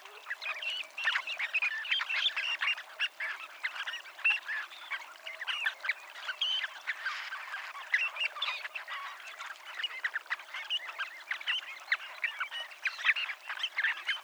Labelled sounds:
Dunlin (Calidris alpina)
- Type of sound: call